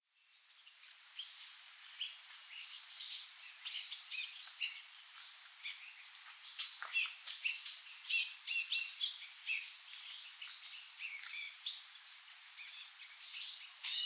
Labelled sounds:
Cinereous Bulbul (Hemixos cinereus)
- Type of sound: call, subsong
- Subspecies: cinereus
- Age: adult
- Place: Dairy Farm Nature Park, Singapore
- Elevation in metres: 50
- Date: 2021-11-26 09:30